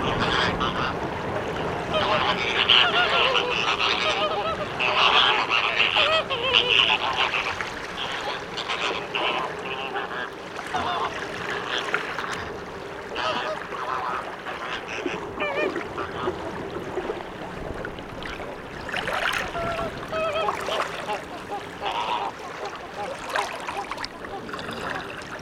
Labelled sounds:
American Flamingo (Phoenicopterus ruber)
- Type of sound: call